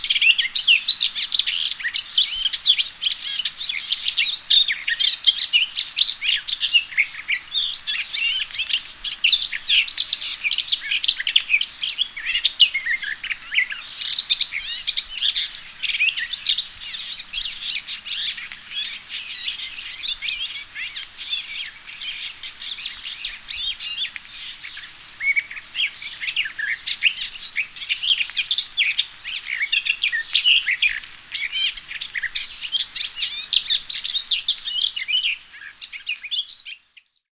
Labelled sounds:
Garden Warbler (Sylvia borin)
- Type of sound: song